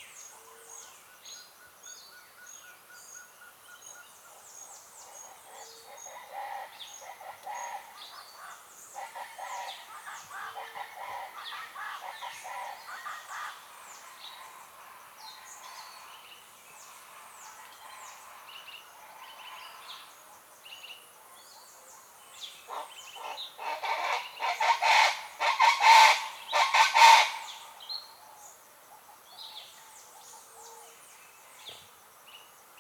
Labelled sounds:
Rufous-headed Chachalaca (Ortalis erythroptera)
- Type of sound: call